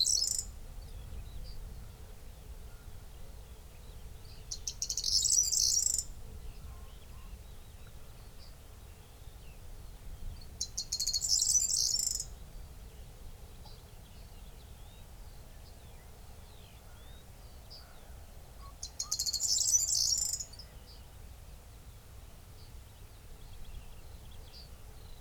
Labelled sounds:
Corn Bunting (Emberiza calandra)
- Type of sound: song